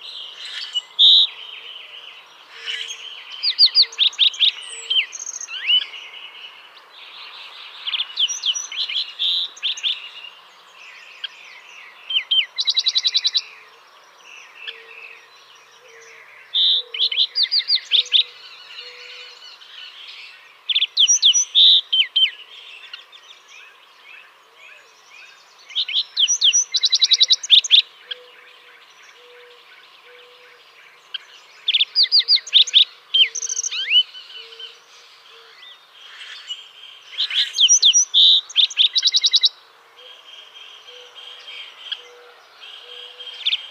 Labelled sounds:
Lark Sparrow (Chondestes grammacus)